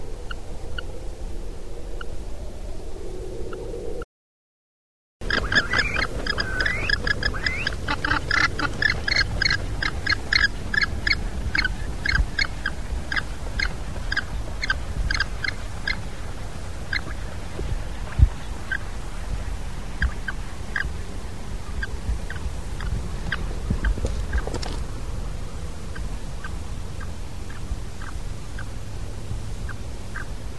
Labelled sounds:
Andean Goose (Chloephaga melanoptera)
- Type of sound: alarm call